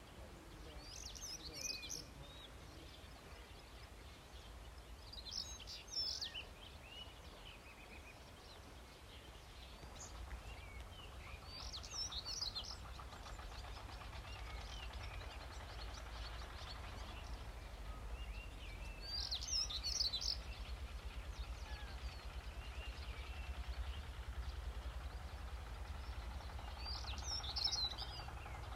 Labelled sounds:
Siberian Stonechat (Saxicola maurus)
- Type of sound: song
- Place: Shaxi Ancient Town, Dali, Yunnan, China
- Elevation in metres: 2100
- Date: 2022-04-24 7:45